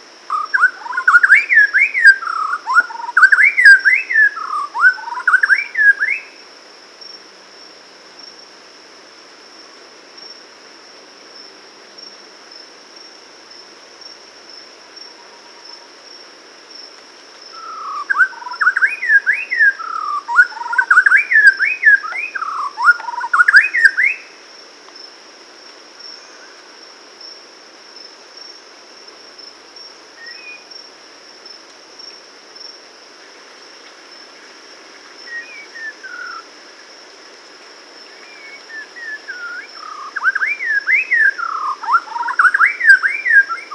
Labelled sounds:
White-crowned Shama (Copsychus stricklandii)
- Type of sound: song